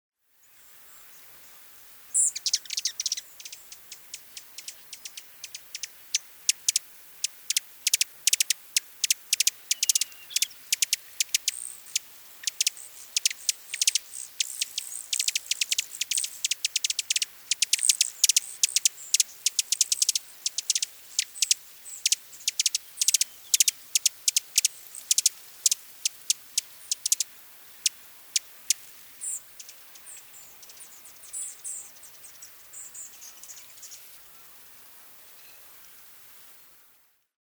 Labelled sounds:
Allen's Hummingbird (Selasphorus sasin)
- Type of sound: flight call
- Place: Tijuana Slough National Wildlife Refuge visitor center, Imperial Beach, San Diego County, California, United States
- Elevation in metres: 0
- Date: 2021-12-11 09:27
- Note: two in flight